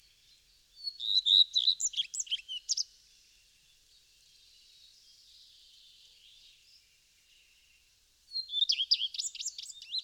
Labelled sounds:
Common Redstart (Phoenicurus phoenicurus)
- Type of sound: song
- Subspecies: phoenicurus
- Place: Saint-Bauzille-de-Putois, Hérault, Occitanie, France
- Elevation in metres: 280
- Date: 2019-05-12 11:30
- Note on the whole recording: wildtronic mono amplified TAscam DR05